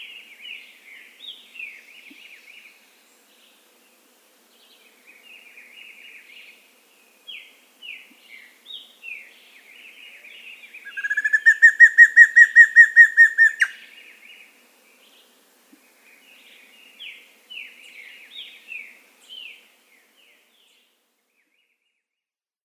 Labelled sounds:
Giant Antshrike (Batara cinerea)